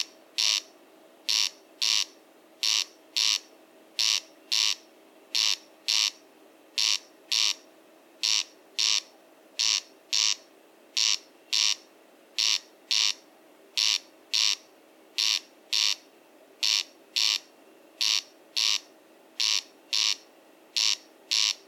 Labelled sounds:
Corn Crake (Crex crex)
- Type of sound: song